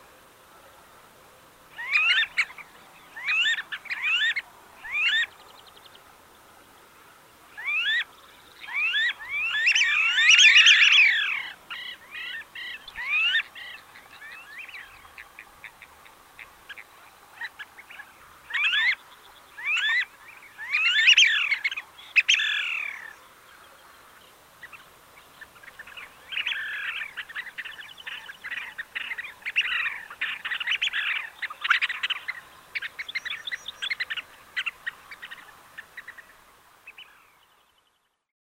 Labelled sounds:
Chiloe Wigeon (Mareca sibilatrix)
- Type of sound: call